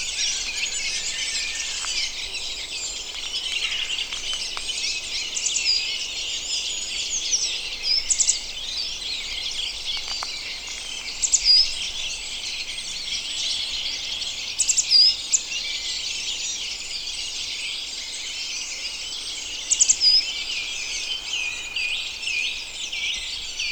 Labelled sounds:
Redwing (Turdus iliacus)
- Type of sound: call